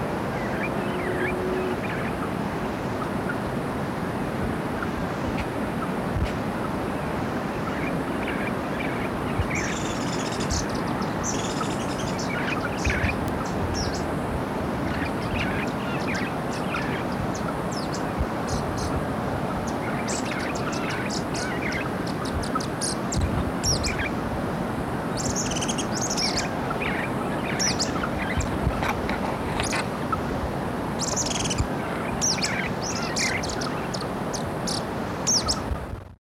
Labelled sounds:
Agile Tit-Tyrant (Uromyias agilis)